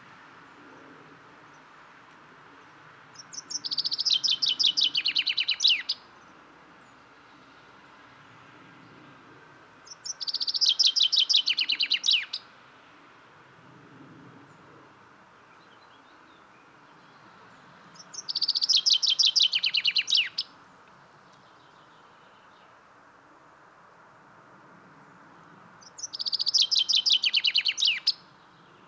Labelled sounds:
Common Chaffinch (Fringilla coelebs)